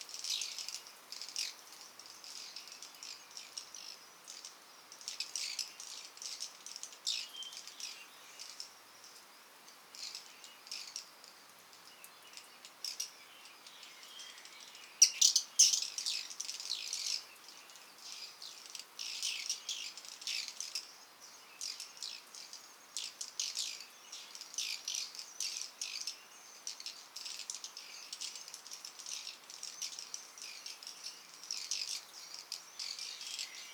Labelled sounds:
Mascarene Swiftlet (Aerodramus francicus)